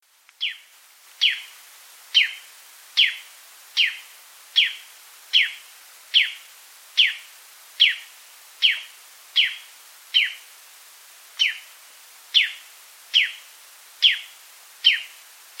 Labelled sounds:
Black-backed Puffback (Dryoscopus cubla)
- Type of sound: call
- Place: Ndlambe Local Municipality (near Boesmansriviermond), Western District, Eastern Cape, South Africa
- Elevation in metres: 10
- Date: 2021-07-11 13:14
- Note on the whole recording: Calling from forest canopy